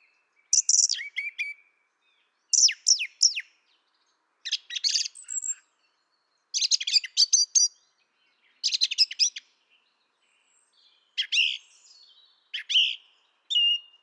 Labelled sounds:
Song Thrush (Turdus philomelos)
- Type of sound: song